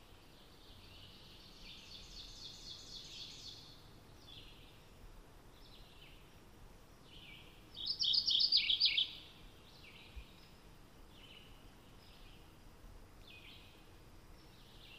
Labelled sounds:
Mourning Warbler (Geothlypis philadelphia)
- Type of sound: song